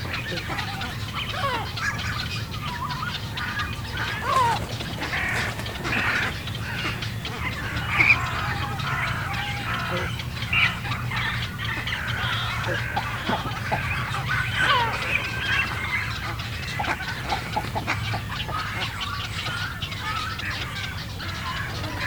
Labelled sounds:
Great Cormorant (Phalacrocorax carbo)
- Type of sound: begging call, call, flight call
- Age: adult, juvenile, nestling
- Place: Capodimonte, Province of Viterbo, Lazio, Italy
- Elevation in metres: 320
- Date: 2023-06-02 12:30
- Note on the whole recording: Colony